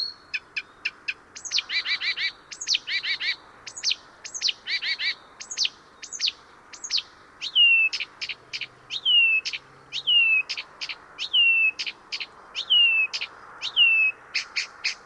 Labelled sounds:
Blyth's Reed Warbler (Acrocephalus dumetorum)